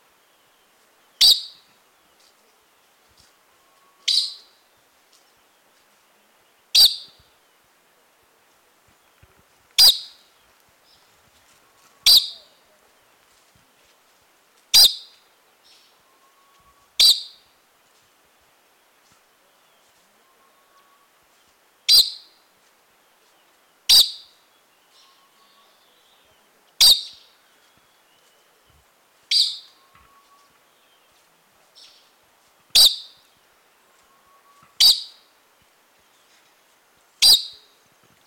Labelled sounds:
Yellow-billed Blue Magpie (Urocissa flavirostris)
- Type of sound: call
- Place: Eaglenest WLS - Lama Camp, India
- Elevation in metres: 2300
- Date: 2017-03-07 07:30
- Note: Two birds up in tree and flying around, at forest edges around the camp